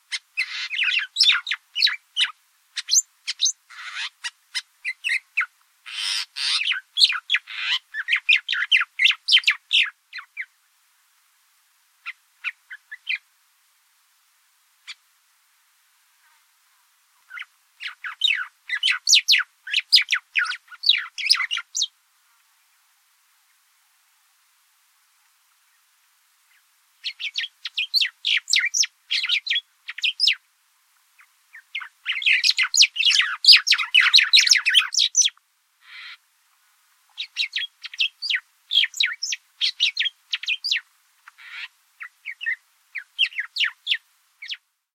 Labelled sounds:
White-browed Sparrow-Weaver (Plocepasser mahali)
- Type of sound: song